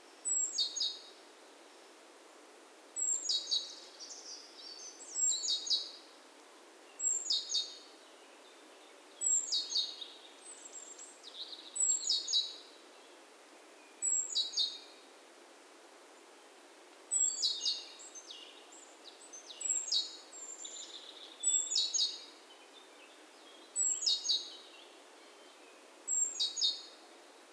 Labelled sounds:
Great Tit (Parus major)